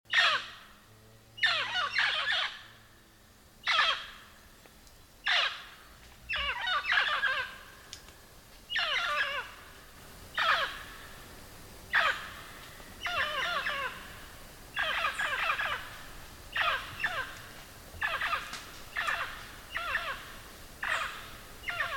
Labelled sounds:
Southern Mealy Amazon (Amazona farinosa)